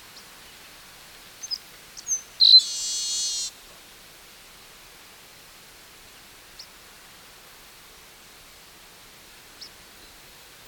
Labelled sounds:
White-browed Blackbird (Leistes superciliaris)